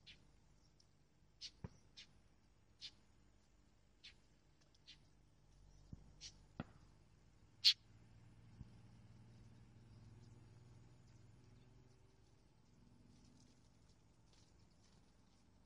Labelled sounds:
Black-headed Weaver (Ploceus melanocephalus)